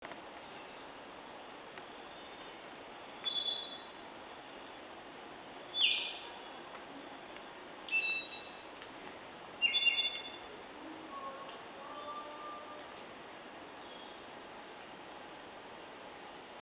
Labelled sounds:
Andean Solitaire (Myadestes ralloides)
- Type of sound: song
- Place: Jardín, Antioquia, Colombia
- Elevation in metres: 2600
- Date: 2015-12-15 08:30